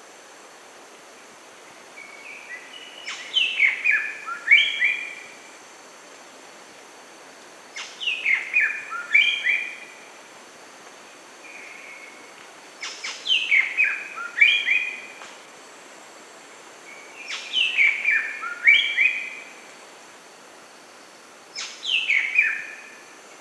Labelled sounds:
Balicassiao (Dicrurus balicassius)
- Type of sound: song